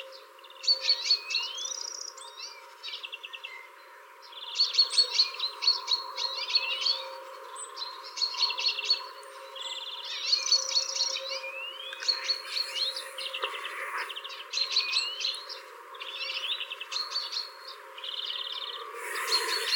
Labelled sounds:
European Greenfinch (Chloris chloris)